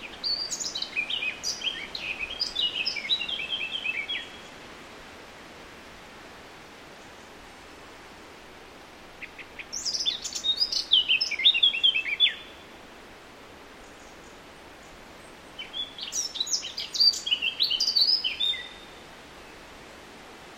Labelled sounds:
Eurasian Blackcap (Sylvia atricapilla)
- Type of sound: song